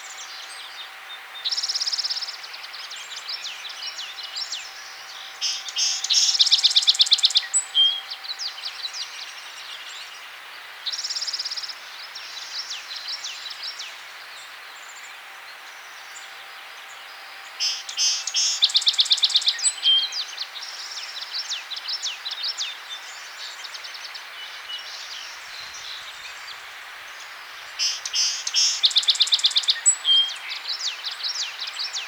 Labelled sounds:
Song Sparrow (Melospiza melodia)
- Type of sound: song